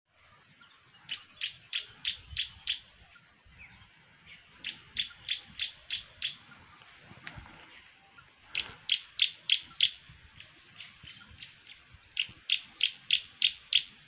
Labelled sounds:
Grey-backed Camaroptera (Camaroptera brevicaudata)
- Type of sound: call
- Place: Mandegee farm, oloitoktok, Kenya
- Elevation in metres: 1500
- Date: 2020-12-30 9:18